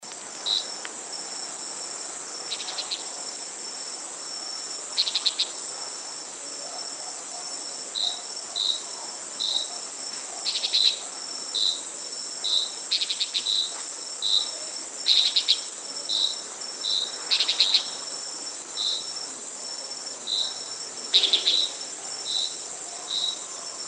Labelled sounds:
Antillean Nighthawk (Chordeiles gundlachii)
- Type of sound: song
- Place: San Jose de Feliciano, Feliciano, Entre Ríos, Argentina
- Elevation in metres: 70
- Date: 2021-02-23 20:30